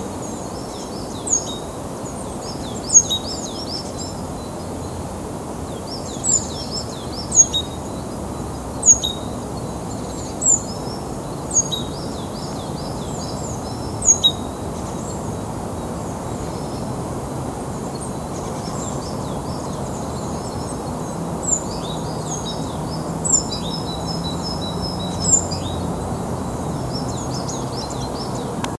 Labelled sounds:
Great Tit (Parus major)